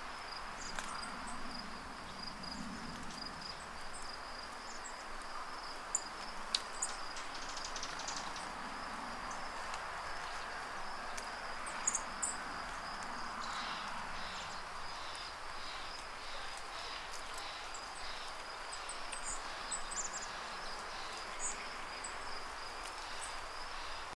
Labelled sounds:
Dark-eyed Junco (Junco hyemalis)
- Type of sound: flight call